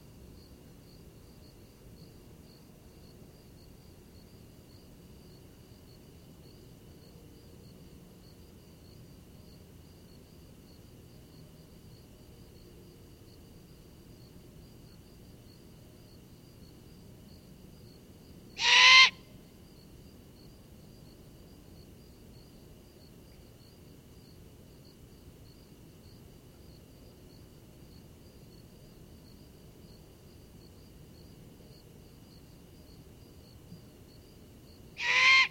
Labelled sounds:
Great Horned Owl (Bubo virginianus)
- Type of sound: begging call